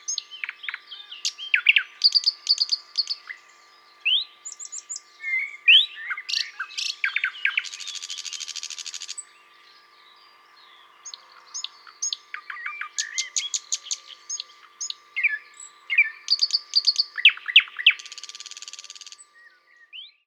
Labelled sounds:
Thrush Nightingale (Luscinia luscinia)